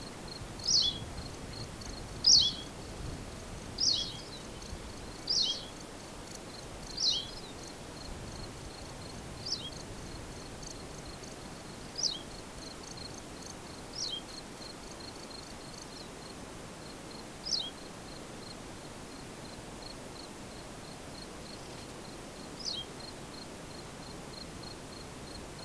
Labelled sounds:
Berthelot's Pipit (Anthus berthelotii)
- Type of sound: song